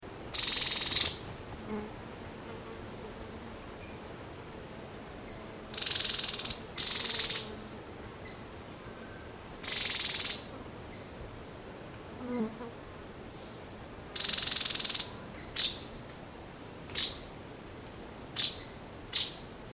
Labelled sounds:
Scalloped Antbird (Myrmoderus ruficauda)
- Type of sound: call
- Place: Fazenda Bananeiras, Alagoas, Brazil
- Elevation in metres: 500
- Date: 2005-10-13 9:30